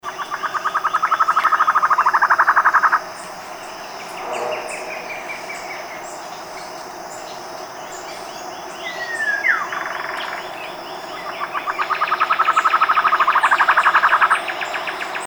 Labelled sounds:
Amazonian Antshrike (Thamnophilus amazonicus)
- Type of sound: canto
- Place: Trilha do Rio Parauapebas - Carajás, Parauapebas-PA, Pará, Brazil
- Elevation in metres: 165
- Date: 2017-04-04 07:20
- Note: remarks:Macho adulto; habitat:Amazônia - Centro Xingu; recorder:Sony PCM-M10; microphone:Sennheiser ME-066; volume setting:6.; weather:Ensolarado